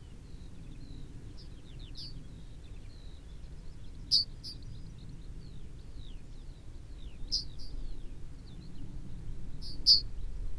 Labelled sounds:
Yellowhammer (Emberiza citrinella)
- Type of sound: call